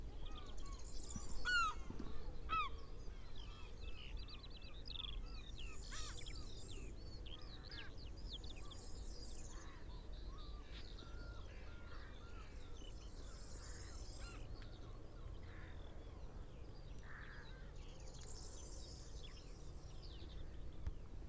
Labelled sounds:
European Herring Gull (Larus argentatus)
- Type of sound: call, flight call
- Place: Ryedale District (near West Heslerton), North Yorkshire, England, United Kingdom
- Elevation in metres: 170
- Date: 2017-04-09 07:48
- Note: Herring gull calls ... not filtered ... parabolic ... background noise